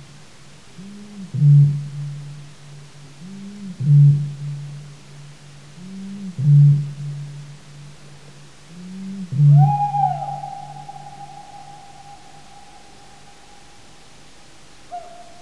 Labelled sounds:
Eurasian Bittern (Botaurus stellaris)